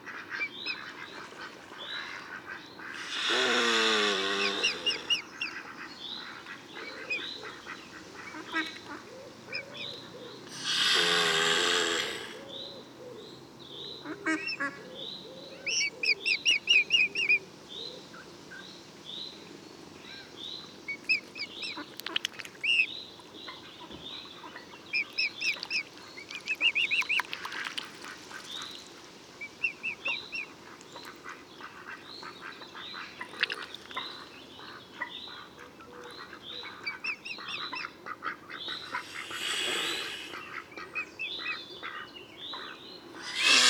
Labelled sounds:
Mute Swan (Cygnus olor)